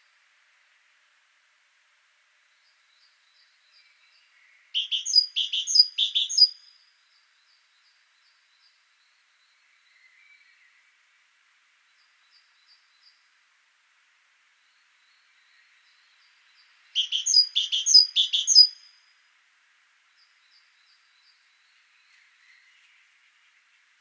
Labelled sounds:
Great Tit (Parus major)